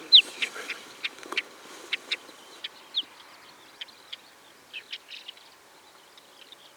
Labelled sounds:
Isabelline Wheatear (Oenanthe isabellina)
- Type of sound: call
- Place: Selenga river delta, Buryatiya Republits, Russian Federation
- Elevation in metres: 460
- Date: 2019-06-23 05:00